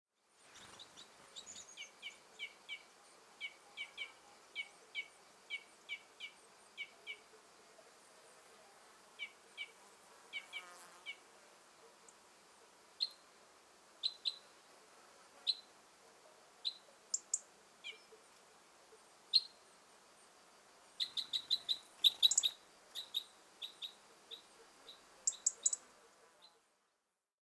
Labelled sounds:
Red Crossbill (Loxia curvirostra)
- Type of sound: call, flight call
- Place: Escouloubre, Aude, Occitanie, France
- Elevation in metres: 2000
- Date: 2022-07-17 08:05